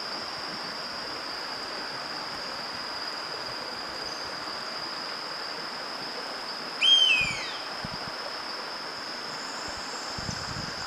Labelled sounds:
Grey-lined Hawk (Buteo nitidus)
- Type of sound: call